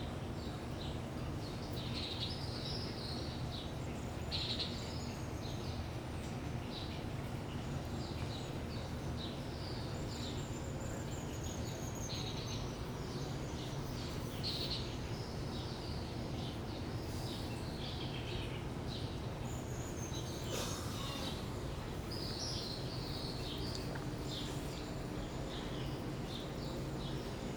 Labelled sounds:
Antillean Nighthawk (Chordeiles gundlachii)
- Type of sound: call